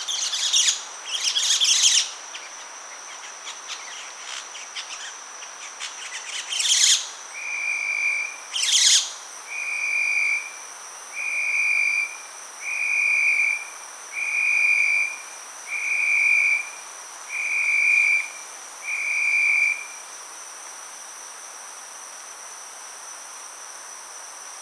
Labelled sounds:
Kolombangara Monarch (Symposiachrus browni)
- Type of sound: song